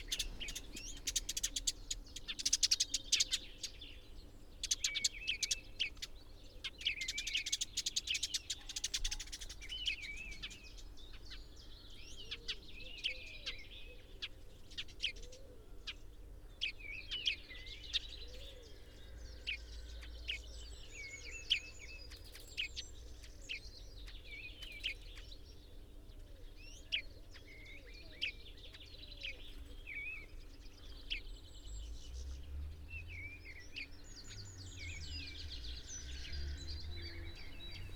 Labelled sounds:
Eurasian Tree Sparrow (Passer montanus)
- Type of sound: call
- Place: Ryedale District (near Helperthorpe), North Yorkshire, England, United Kingdom
- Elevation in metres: 80
- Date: 2017-04-17 08:51